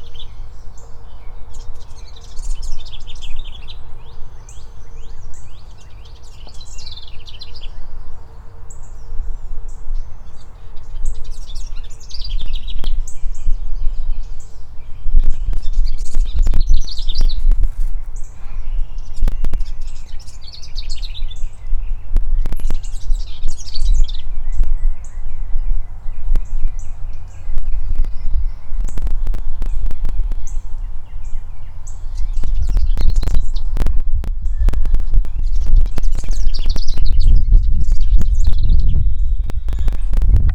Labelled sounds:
House Wren (Troglodytes aedon)
- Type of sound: song